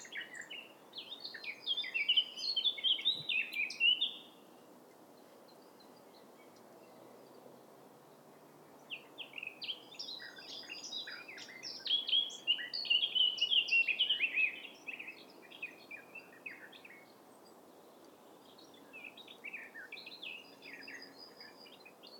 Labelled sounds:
Eurasian Blackcap (Sylvia atricapilla)
- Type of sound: song